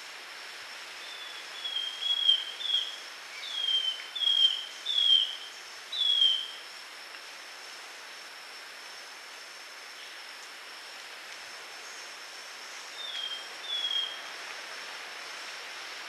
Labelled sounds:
Alagoas Antwren (Myrmotherula snowi)